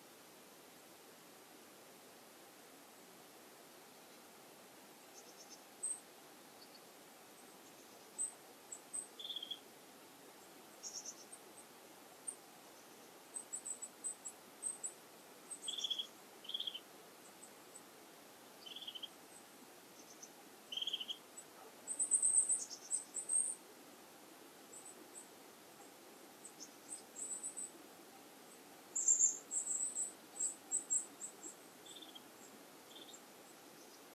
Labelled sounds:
European Crested Tit (Lophophanes cristatus)
- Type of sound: call